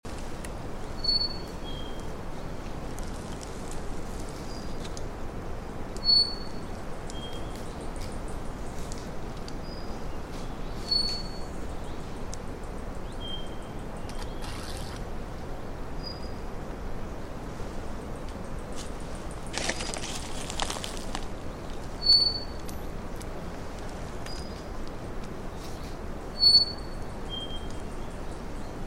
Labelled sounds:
Black-collared Jay (Cyanolyca armillata)
- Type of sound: call
- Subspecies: quindiuna
- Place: El Silencio-El Rancho, Cañón del Combeima, Ibagué, Tolima, Colombia
- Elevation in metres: 3000
- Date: 2017-02-20 13:00